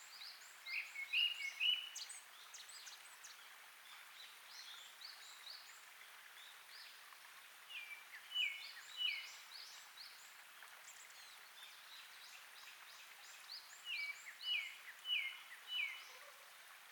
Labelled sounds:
Japanese Thrush (Turdus cardis)
- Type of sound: call